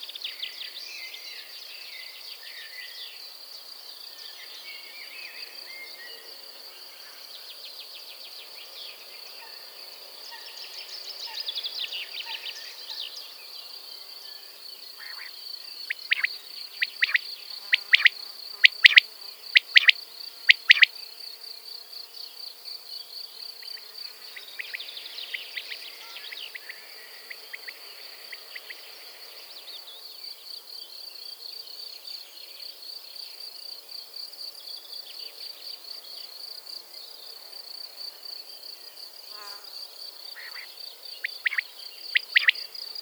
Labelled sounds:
Common Quail (Coturnix coturnix)
- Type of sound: song